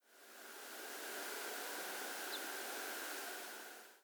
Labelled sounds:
Ortolan Bunting (Emberiza hortulana)
- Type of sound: call, flight call
- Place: Tychy Hetmańska (near Tychy), Tychy, śląskie, Poland
- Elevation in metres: 260
- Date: 2019-08-24 01:20
- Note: Nocturnal recording in the city, high pass filter 2500Hz 6dB, ZOOM H1